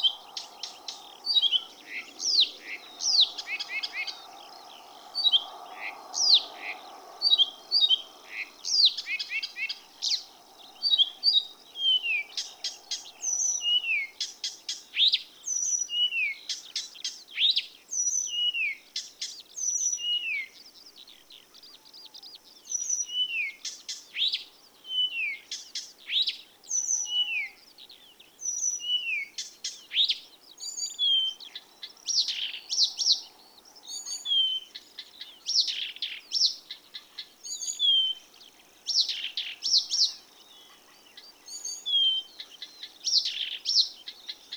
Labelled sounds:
Blyth's Reed Warbler (Acrocephalus dumetorum)